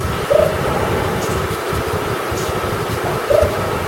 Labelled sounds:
Russet-crowned Motmot (Momotus mexicanus)
- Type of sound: call
- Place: Arroyo Aduana, Álamos, Sonora, Mexico
- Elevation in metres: 950
- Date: 2014-12-16 10:30
- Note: Pair was drawn in with playback by our guide on CBC team. Single bird vocalizing in recording. Amplified recording